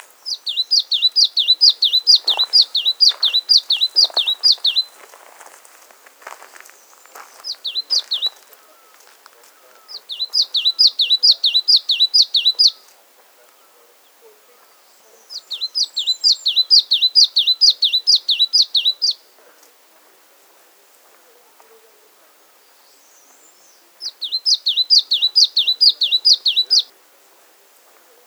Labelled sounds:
Coal Tit (Periparus ater)
- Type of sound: song